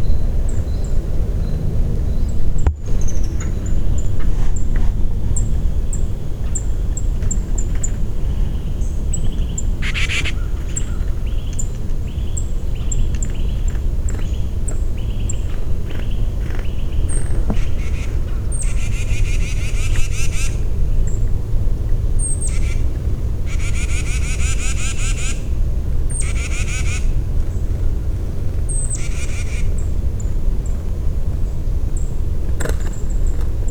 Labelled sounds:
Carolina Chickadee (Poecile carolinensis)
- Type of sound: call